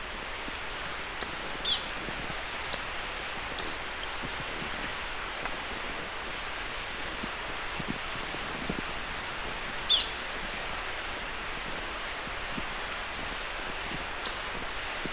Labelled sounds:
Orange-bellied Euphonia (Euphonia xanthogaster)
- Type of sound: call
- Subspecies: badissima
- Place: Matamula area, Tachira, Venezuela
- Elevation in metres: 1600
- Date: 1996-12-27 08:00
- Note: ID certainty 100%. (Archiv. tape 51 side A track 28 seq. A)